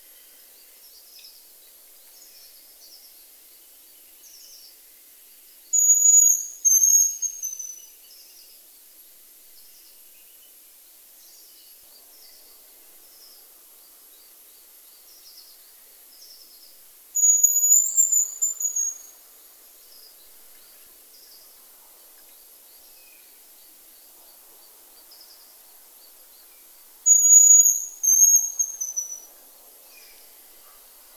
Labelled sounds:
Hazel Grouse (Tetrastes bonasia)